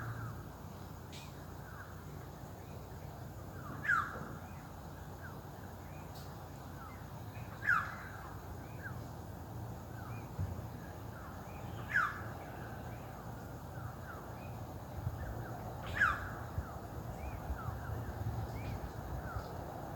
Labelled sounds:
Helmeted Friarbird (Philemon buceroides)
- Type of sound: dawn song